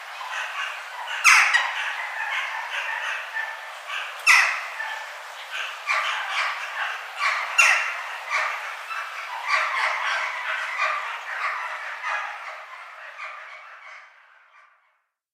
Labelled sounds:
Western Jackdaw (Coloeus monedula)
- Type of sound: call, flight call
- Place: Avakas Gorge, Cyprus
- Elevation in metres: 160
- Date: 2016-04-07 16:00